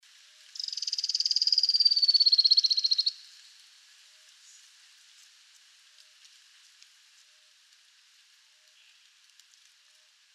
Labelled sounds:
White-striped Woodcreeper (Lepidocolaptes leucogaster)
- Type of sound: song
- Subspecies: umbrosus
- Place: Rancho Santa Barbara, Sonora, Mexico
- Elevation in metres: 1200
- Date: 2018-05-11 10:29
- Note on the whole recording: several intervals shortened to remove ranch life